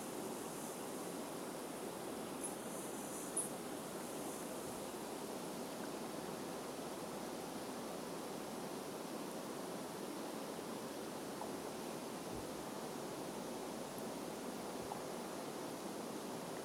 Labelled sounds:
Rifleman (Acanthisitta chloris)
- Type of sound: call